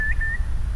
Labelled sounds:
Eurasian Curlew (Numenius arquata)
- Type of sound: call
- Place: Caorle, Metropolitan City of Venice, Veneto, Italy
- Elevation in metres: 0
- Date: 2023-11-13 14:30